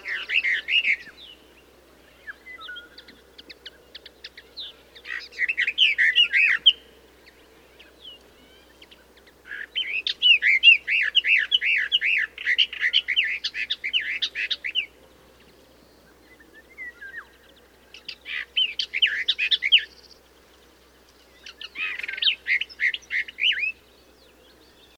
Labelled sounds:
Western Orphean Warbler (Curruca hortensis)
- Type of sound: song